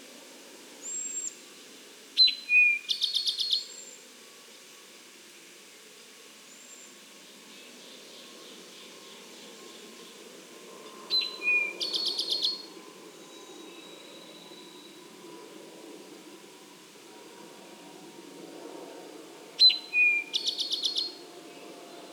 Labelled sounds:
Eastern Towhee (Pipilo erythrophthalmus)
- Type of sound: song